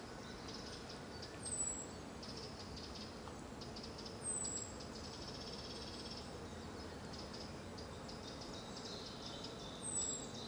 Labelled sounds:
Common Blackbird (Turdus merula)
- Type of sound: call
- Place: La Bruyère (near Feuguerolles-Bully), Calvados, Normandy, France
- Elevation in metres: 10
- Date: 2024-03-19 15:36